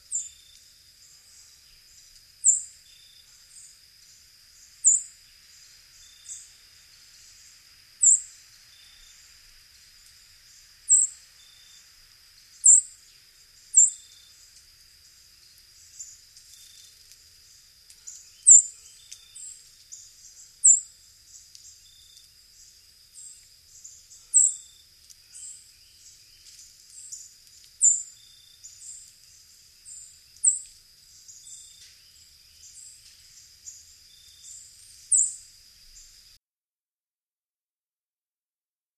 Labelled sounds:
White-throated Sparrow (Zonotrichia albicollis)
- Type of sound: flight call